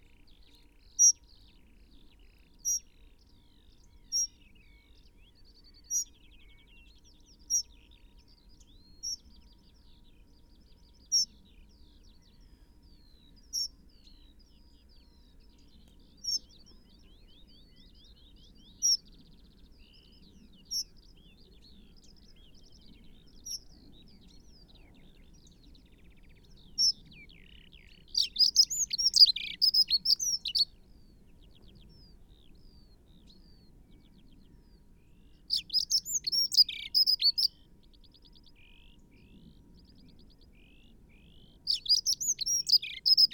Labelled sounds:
Dunnock (Prunella modularis)
- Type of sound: call